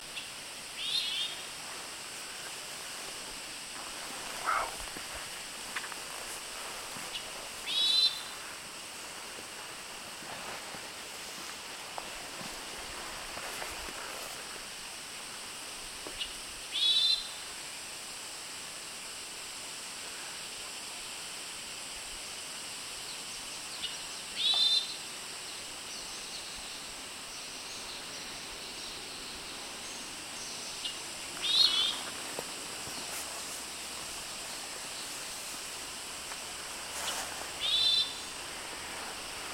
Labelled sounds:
Whitehead's Spiderhunter (Arachnothera juliae)
- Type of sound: call
- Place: Ranau, Ranau, Sabah, Malaysia
- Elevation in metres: 1700
- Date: 2013-11-28 15:07